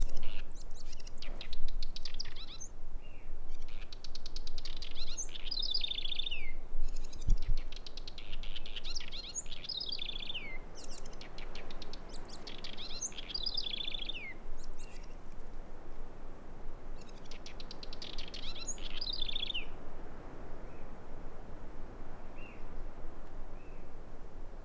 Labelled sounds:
House Wren (Troglodytes aedon)
- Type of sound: call, song
- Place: Lago Argentino Department, Santa Cruz Province, Argentina
- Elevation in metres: 900
- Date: 2017-12-06 11:30